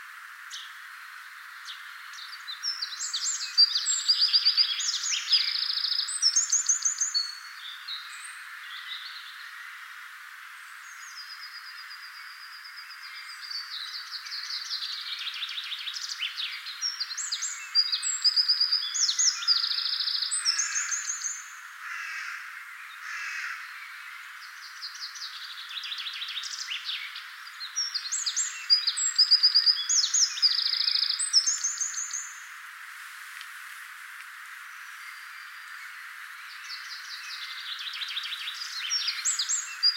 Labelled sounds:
Eurasian Wren (Troglodytes troglodytes)
- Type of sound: song
- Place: Laajalahti, Espoo, Uusimaa, Finland
- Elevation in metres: 20
- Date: 2016-04-28 11:28